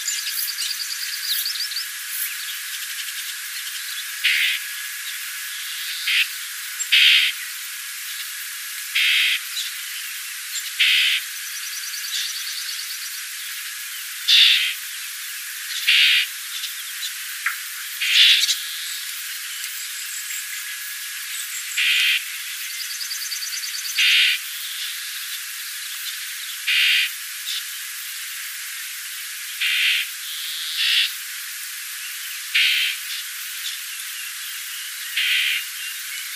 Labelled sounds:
Common Whitethroat (Curruca communis)
- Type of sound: call